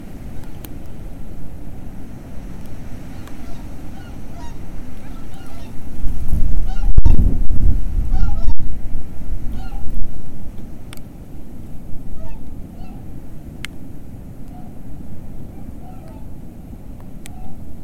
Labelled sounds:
Whooper Swan (Cygnus cygnus)
- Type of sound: call, flight call, nocturnal flight call
- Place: Flamborough, East Riding of Yorkshire, England, United Kingdom
- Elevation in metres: 50
- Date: 2020-11-02 22:30